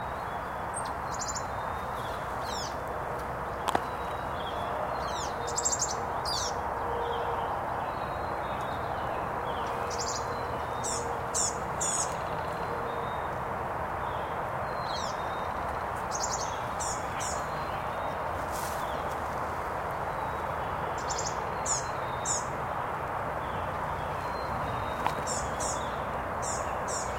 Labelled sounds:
Blue-grey Gnatcatcher (Polioptila caerulea)
- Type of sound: song
- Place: Oshawa, Durham Regional Municipality, Ontario, Canada
- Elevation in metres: 80
- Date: 2015-05-01 10:30
- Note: This bird was seen and heard in Ghost Woods in second marsh. A place I have always had luck finding BGGN